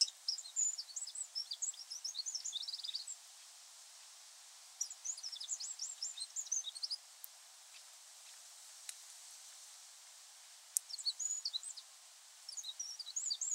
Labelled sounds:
Eurasian Wren (Troglodytes troglodytes)